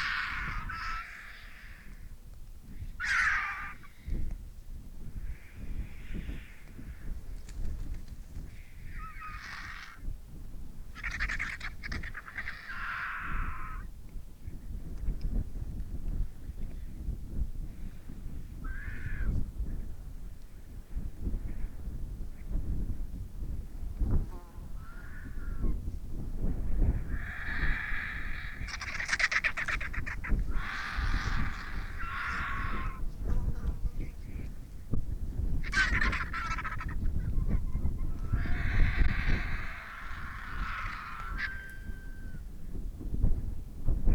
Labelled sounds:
Griffon Vulture (Gyps fulvus)
- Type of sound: call